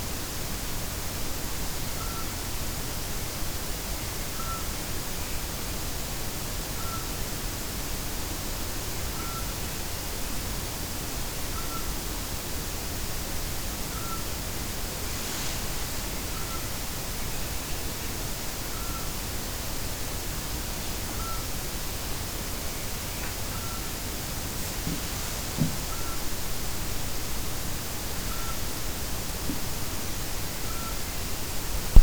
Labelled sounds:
Eurasian Scops Owl (Otus scops)